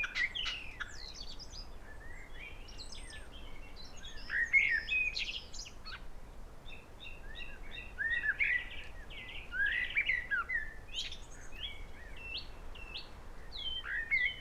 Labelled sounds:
Common Blackbird (Turdus merula)
- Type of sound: song